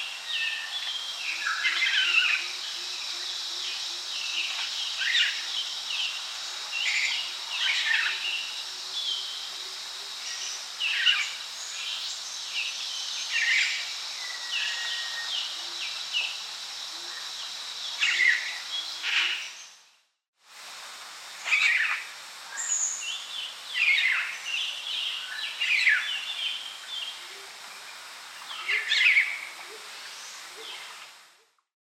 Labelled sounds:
Barred Cuckooshrike (Coracina lineata)
- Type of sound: call